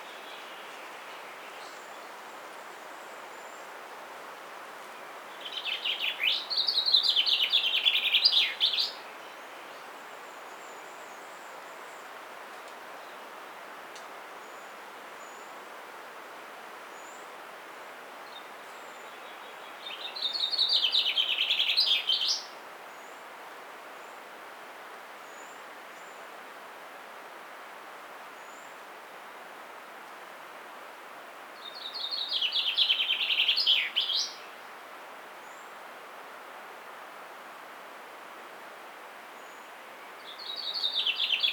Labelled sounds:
Common Chaffinch (Fringilla coelebs)
- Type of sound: song